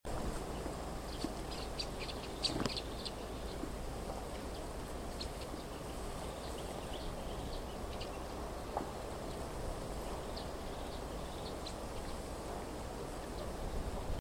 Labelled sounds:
Asian Golden Weaver (Ploceus hypoxanthus)
- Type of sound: call
- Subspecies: chryseus
- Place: Kratie, Cambodia
- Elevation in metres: 10
- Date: 2015-02-20 16:30